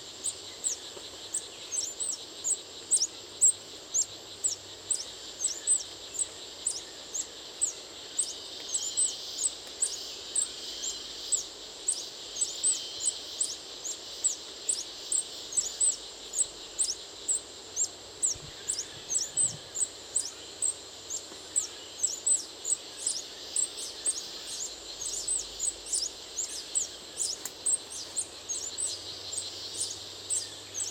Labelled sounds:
Stripe-throated Hermit (Phaethornis striigularis)
- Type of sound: song